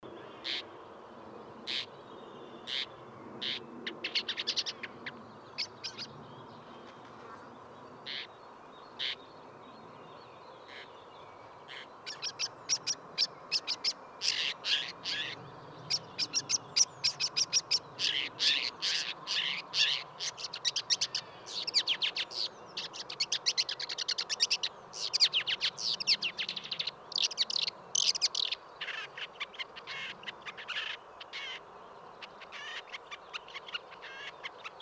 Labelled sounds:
Woodchat Shrike (Lanius senator)
- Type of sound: song
- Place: Plans de la Vinya nova, Collbató, Catalunya, Spain
- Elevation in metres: 440
- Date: 2018-04-28 10:30